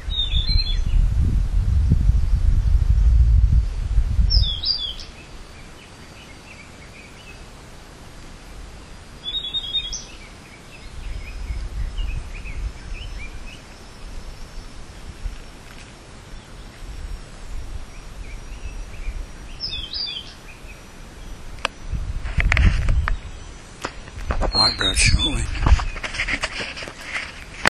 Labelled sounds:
Chinese Shortwing (Brachypteryx sinensis)
- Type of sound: song